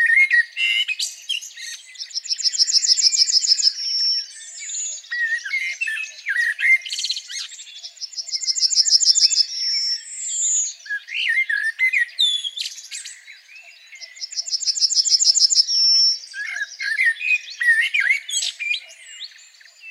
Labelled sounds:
Yellowhammer (Emberiza citrinella)
- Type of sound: song